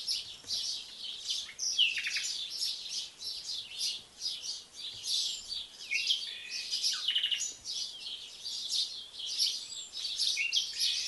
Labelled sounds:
House Sparrow (Passer domesticus)